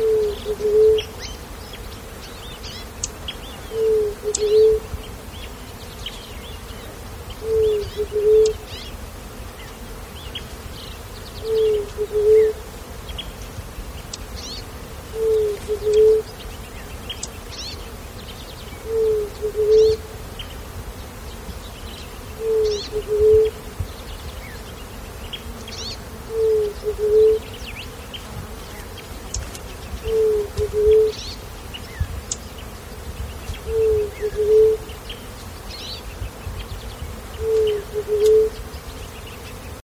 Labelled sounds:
Yungas Dove (Leptotila megalura)
- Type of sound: song